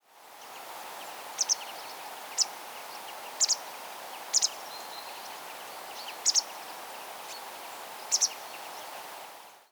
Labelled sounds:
White Wagtail (Motacilla alba)
- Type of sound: flight call
- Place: Väljaküla, Saarde Parish, Pärnu maakond, Estonia
- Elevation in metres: 50
- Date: 2023-09-25 08:30